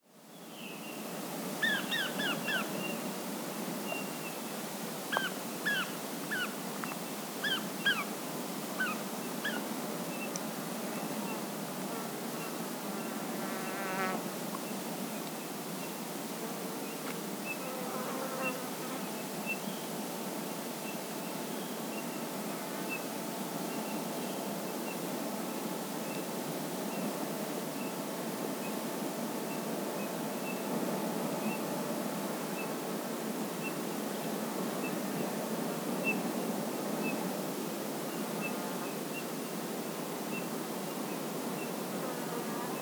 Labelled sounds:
Rufous-crowned Sparrow (Aimophila ruficeps)
- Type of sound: call
- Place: Embudito Trail, Albuquerque, Bernalillo County, New Mexico, United States
- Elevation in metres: 1900
- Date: 2017-11-02 14:32
- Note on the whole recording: A Curve-billed Thrasher was feeding under a bush along the road. The calls came from this location, but I did not 'see' who was calling. I tried to match this call with other recordings with only a little success, but a very similar call is mixed in with other typical calls and the thrasher's song in this recording: XC263081 ( The similar call in this recording is likely a Rufous-crowned Sparrow.) Thanks, Dan, for the Rufous-crowned Sparrow ID. Species present: Juniper Timouse, Curve-billed and Crissal Thrasher, Townsend's Solitaire. Recorded with Marantz PMD 661 and Sennheiser ME 66